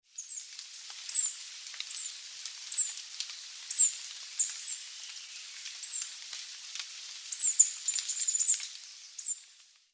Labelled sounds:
Flame-faced Tanager (Tangara parzudakii)
- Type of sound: call
- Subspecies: parzudakii
- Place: Napo: 'Cabañas San Isidro', 1-2 km SW Cosanga, Ecuador
- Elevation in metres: 2000
- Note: Moore et al. 2013: Bird Sounds of Ecuador DVD Pair feeding young